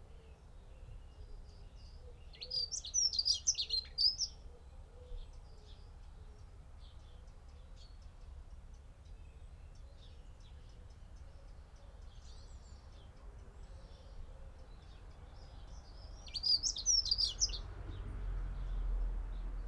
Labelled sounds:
Dunnock (Prunella modularis)
- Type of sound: song